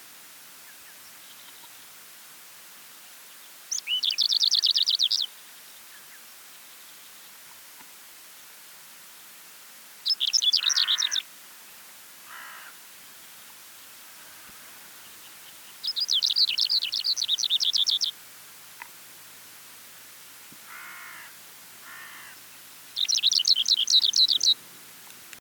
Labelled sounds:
Asian Short-toed Lark (Alaudala cheleensis)
- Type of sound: flight call